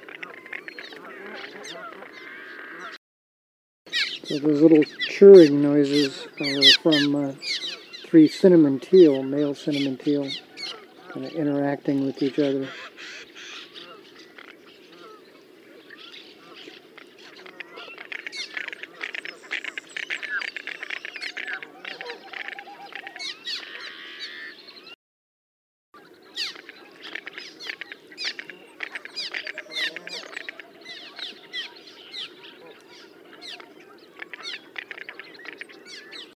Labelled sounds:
Cinnamon Teal (Spatula cyanoptera)
- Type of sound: call